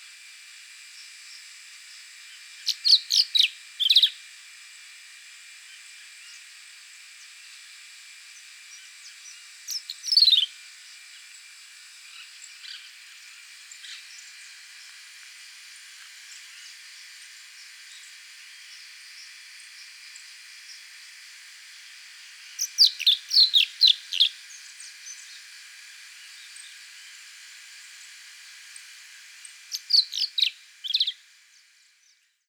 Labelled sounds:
Brown-chested Martin (Progne tapera)
- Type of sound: call